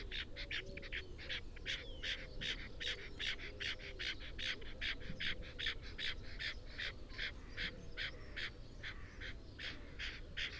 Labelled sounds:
Red-legged Partridge (Alectoris rufa)
- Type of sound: call
- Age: adult
- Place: Ryedale District, (near Helperthorpe), North Yorkshire, England, United Kingdom
- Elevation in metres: 80
- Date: 2021-04-08 06:55
- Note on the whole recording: Red-legged partridge territorial call ... dpa 4060s in parabolic to MixPre3 ... not edited ... background noise